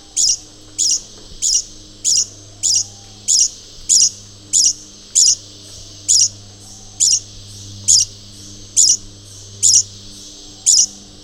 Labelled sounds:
Long-billed Hermit (Phaethornis longirostris)
- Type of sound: song